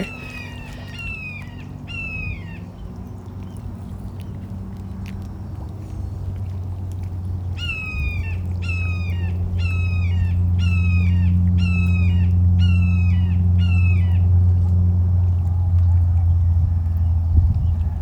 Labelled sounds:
Red-shouldered Hawk (Buteo lineatus)
- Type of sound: flight call
- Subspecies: extimus
- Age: adult, juvenile
- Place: Laura Quinn Wild Bird Center, Key Largo, Monroe County, Florida, United States
- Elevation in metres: 0
- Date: 2022-01-16 10:30
- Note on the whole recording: Mangrove wetland. Constantly flying around calling; I think this was one reason why a group of unreleasably injured Laughing Gulls in an enclosure continually made a racket